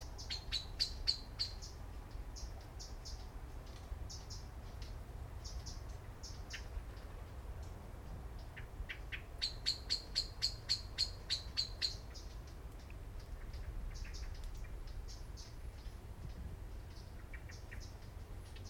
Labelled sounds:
Common Blackbird (Turdus merula)
- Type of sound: alarm call
- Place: Eğirdir, Eğirdir, Isparta, Turkey
- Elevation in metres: 900
- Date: 2023-09-28 13:00